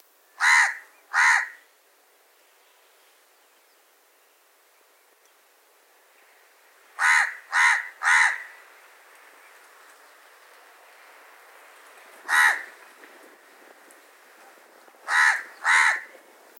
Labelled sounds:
House Crow (Corvus splendens)
- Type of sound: call
- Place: Dona Alice - Costa do Sol, Maputo, Mozambique
- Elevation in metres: 0
- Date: 2018-11-11 14:30
- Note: Editing: High-pass filter, some amplification and noise reduction. Recorder: Olympus WS-822 Microphone: Recorder internal